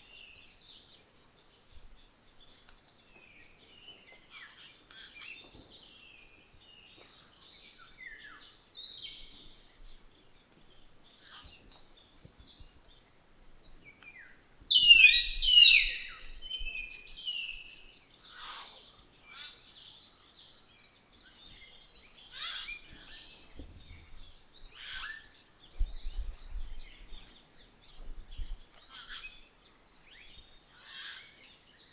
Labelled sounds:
Southern Hill Myna (Gracula indica)
- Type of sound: call